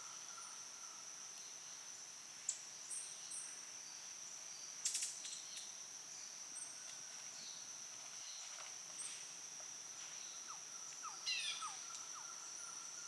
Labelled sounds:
Green-backed Trogon (Trogon viridis)
- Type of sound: song